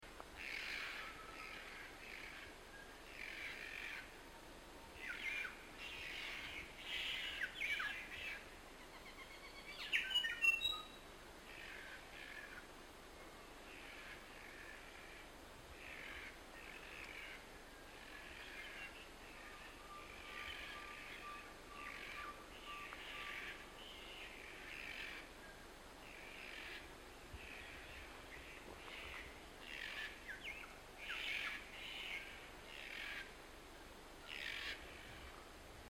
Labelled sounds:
New Zealand Kaka (Nestor meridionalis)
- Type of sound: call
- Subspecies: meridionalis
- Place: Nelson Lakes National Park, Tasman District, Tasman, New Zealand
- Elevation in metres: 650
- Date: 2014-09-26 07:00
- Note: A flock of birds flying over a forest